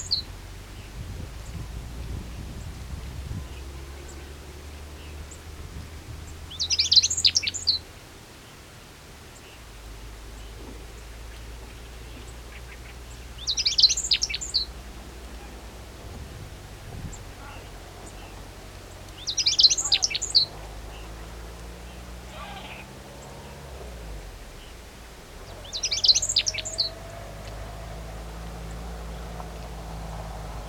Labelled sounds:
Chestnut-eared Bunting (Emberiza fucata)